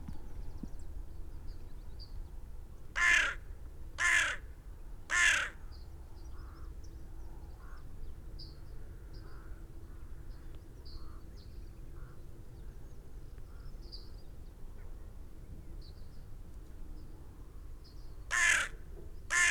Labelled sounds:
Carrion Crow (Corvus corone)
- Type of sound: call, flight call
- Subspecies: corone
- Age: adult
- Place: Ryedale District, (near West Lutton), North Yorkshire, England, United Kingdom
- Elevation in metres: 90
- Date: 2019-11-25 07:31
- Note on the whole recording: Crow call ... parabolic ... not filtered ... background noise